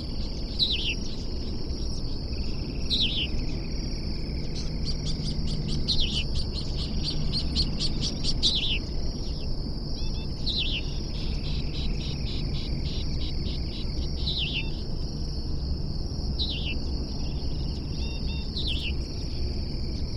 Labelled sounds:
Grey-crowned Yellowthroat (Geothlypis poliocephala)
- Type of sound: call